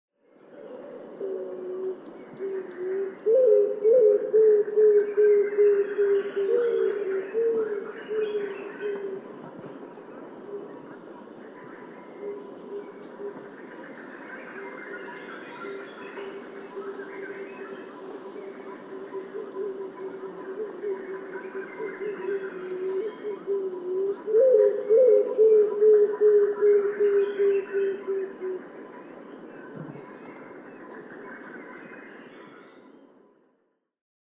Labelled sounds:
Western Bronze-naped Pigeon (Columba iriditorques)
- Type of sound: song
- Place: Nyachisala Forest, Kakoma, Mwinilunga, Northwestern Province, Zambia
- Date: 2019-09-18 06:30